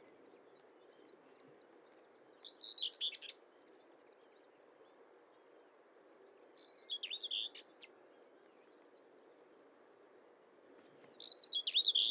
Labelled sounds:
Common Whitethroat (Curruca communis)